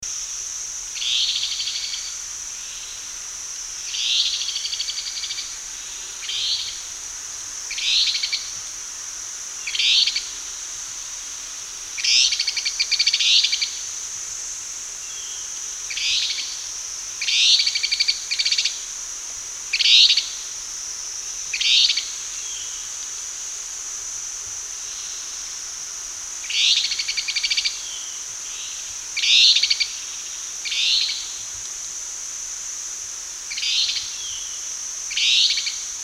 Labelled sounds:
Black-faced Laughingthrush (Trochalopteron affine)
- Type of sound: call
- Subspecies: bethelae
- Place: Dangchhu, old highway, Wangdue Phodrang, Bhutan
- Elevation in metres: 3400
- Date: 2019-11-11 09:33